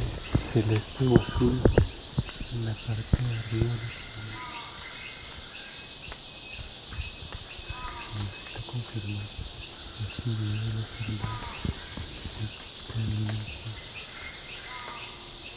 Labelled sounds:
Long-billed Hermit (Phaethornis longirostris)
- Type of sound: song